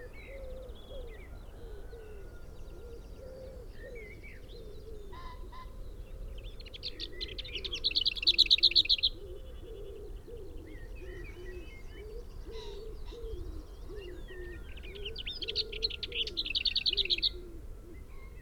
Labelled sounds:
Lesser Whitethroat (Curruca curruca)
- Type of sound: song